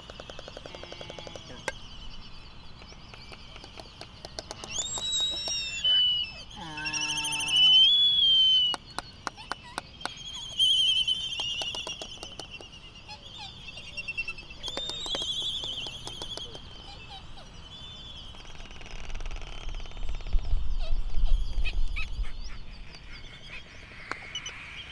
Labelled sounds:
Laysan Albatross (Phoebastria immutabilis)
- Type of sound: call